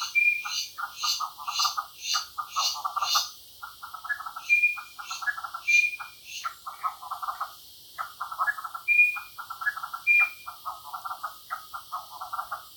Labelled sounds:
Song Wren (Cyphorhinus phaeocephalus)